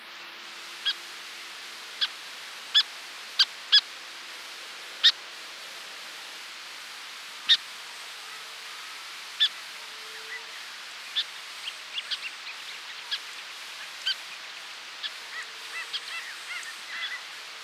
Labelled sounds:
Yellow-billed Tern (Sternula superciliaris)
- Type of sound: flight call
- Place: Rio Araguaia, Parque Estadual do Cantão, Pium, Tocantins, Brazil
- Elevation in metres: 160
- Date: 1999-09-20 6:30
- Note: DCB 278-6